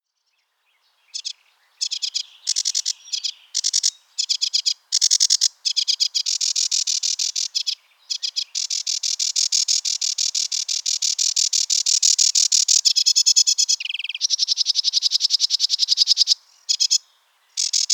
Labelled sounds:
Sedge Warbler (Acrocephalus schoenobaenus)
- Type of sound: song
- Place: Hammervatnet, Levanger, Nord-Trøndelag, Norway
- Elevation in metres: 30
- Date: 2015-06-29 04:00